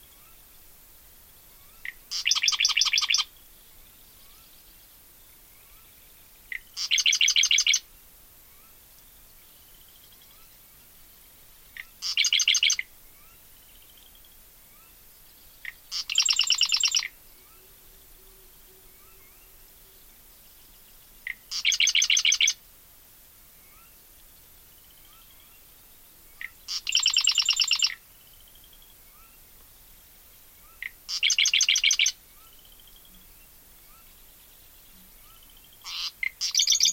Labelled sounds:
Marsh Wren (Cistothorus palustris)
- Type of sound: song